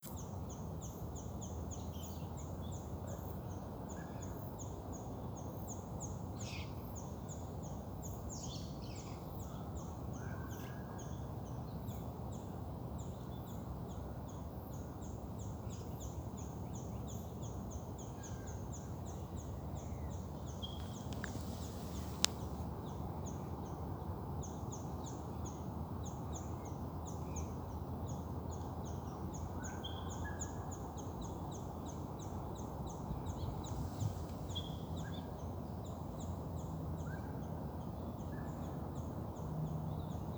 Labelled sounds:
White-throated Honeyeater (Melithreptus albogularis)
- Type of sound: begging call, song
- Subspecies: albogularis
- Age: adult
- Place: Hidden Valley, City of Darwin, Northern Territory, Australia
- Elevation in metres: 30
- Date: 2023-08-04 07:57